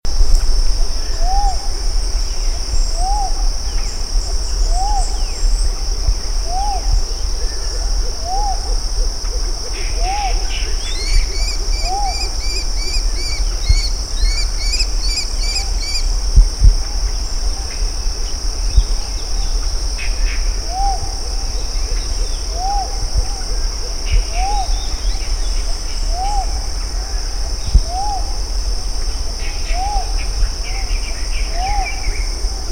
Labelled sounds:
Sultan's Cuckoo-Dove (Macropygia doreya)
- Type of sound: song
- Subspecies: albicapilla
- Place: North Moluccas, Indonesia
- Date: 2009-06-04 00:00
- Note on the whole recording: Previously uploaded on Project Avocet (AV12892)